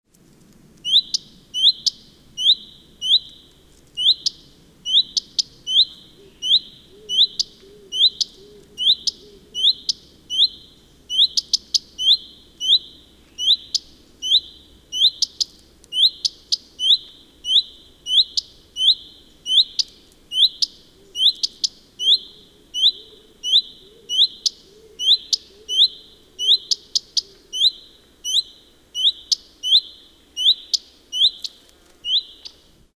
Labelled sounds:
Common Redstart (Phoenicurus phoenicurus)
- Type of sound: alarm call
- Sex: male
- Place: Leoncin, Poland
- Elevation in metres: 70
- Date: 2014-07-18 13:00
- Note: By the fledglings. Silence wast... pure Scotch Pine forest